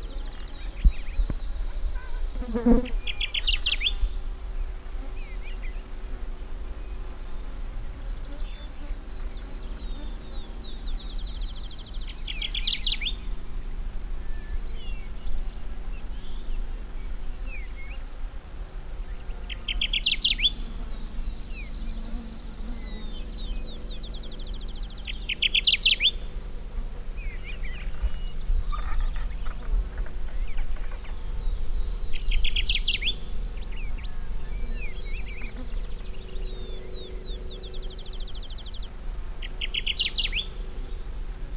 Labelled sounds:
Kirtland's Warbler (Setophaga kirtlandii)
- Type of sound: song